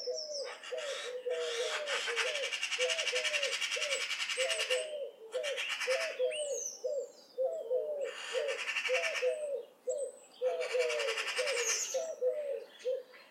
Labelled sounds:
Eurasian Magpie (Pica pica)
- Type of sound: call